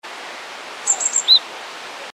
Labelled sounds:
Green-backed Tit (Parus monticolus)
- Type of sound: call
- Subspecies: yunnanensis
- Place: Forest below Takstang Monastery, Paro, Bhutan
- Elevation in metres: 2600
- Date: 2012-11-04 09:00